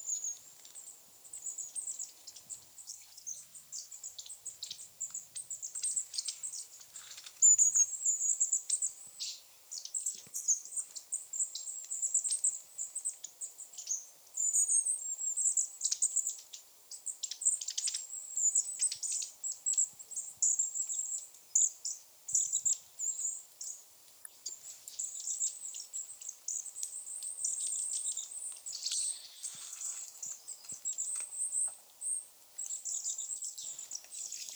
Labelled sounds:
Long-tailed Tit (Aegithalos caudatus)